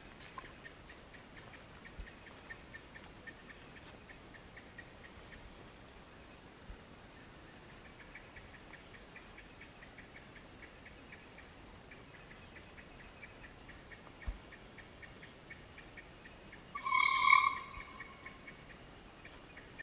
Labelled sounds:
Rufous-sided Broadbill (Smithornis rufolateralis)
- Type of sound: song